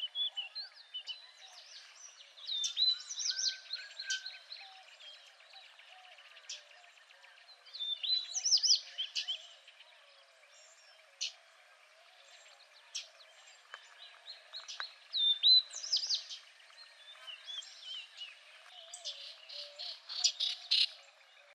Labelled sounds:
Happy Wren (Pheugopedius felix)
- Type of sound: song